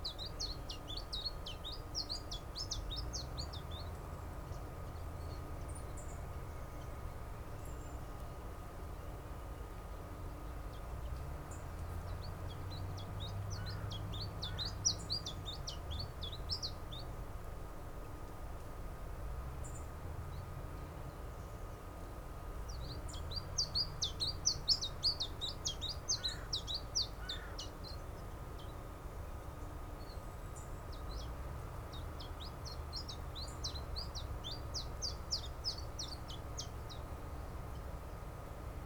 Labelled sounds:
Common Chiffchaff (Phylloscopus collybita)